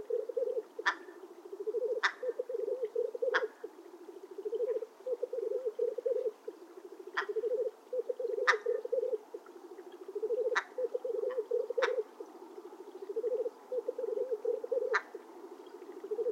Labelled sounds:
Black Grouse (Lyrurus tetrix)